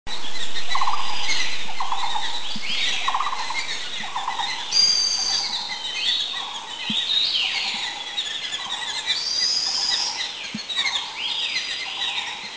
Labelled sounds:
Rufous-crowned Laughingthrush (Pterorhinus ruficeps)
- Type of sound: call
- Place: Bedongyueshan, Taiwan
- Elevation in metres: 1200
- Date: 2009-04-05 08:00